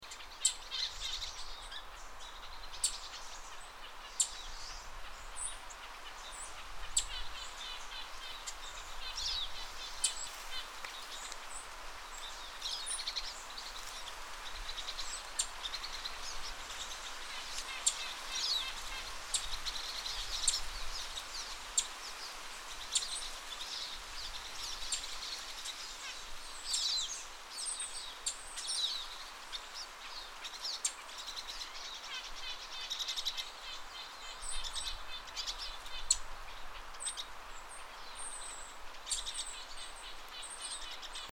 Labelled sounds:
Pacific Wren (Troglodytes pacificus)
- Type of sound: call
- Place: Rocky Point Bird Observatory, Metchosin, Vancouver Island, BC, Canada
- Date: 2012-09-29 09:01